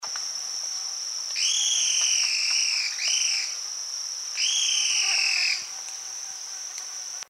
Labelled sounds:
Pale-eyed Pygmy Tyrant (Atalotriccus pilaris)
- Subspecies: griseiceps
- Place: Finca La Pradera, Parroquia Remolinos, Municipio Puerto Lopez, Meta, Colombia
- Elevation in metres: 400
- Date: 2000-04-17 07:00